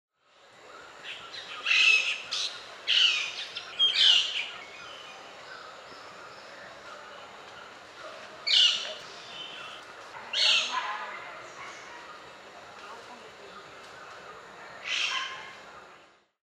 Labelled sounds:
Alexandrine Parakeet (Psittacula eupatria)
- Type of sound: call
- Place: Kitulgala village area, Sri Lanka
- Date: 2016-03-20 9:00